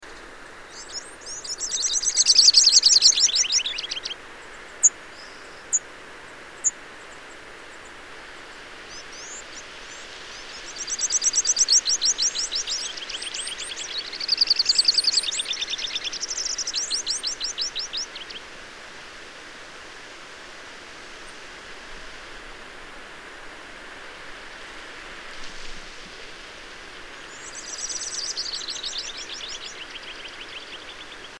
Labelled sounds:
Rufous-eared Brushfinch (Atlapetes rufigenis)
- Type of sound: call
- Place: Llanganuco Lakes, Huascaran National Park, Ancash, Peru
- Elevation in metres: 3650
- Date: 2009-01-23 09:40
- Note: pair excitement calls